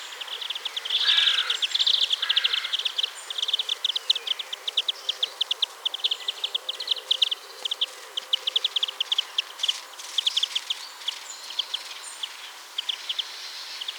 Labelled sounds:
European Greenfinch (Chloris chloris)
- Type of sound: flight call
- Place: Les Bréviaires, Yvelines, Île-de-France, France
- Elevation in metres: 170
- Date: 2019-08-03 06:30